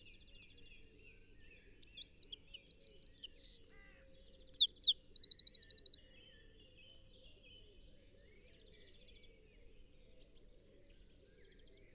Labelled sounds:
Eurasian Wren (Troglodytes troglodytes)
- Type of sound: song